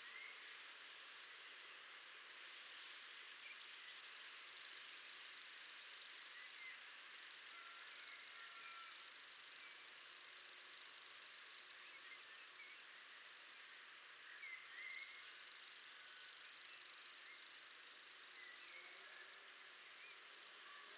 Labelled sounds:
Common Grasshopper Warbler (Locustella naevia)
- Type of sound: song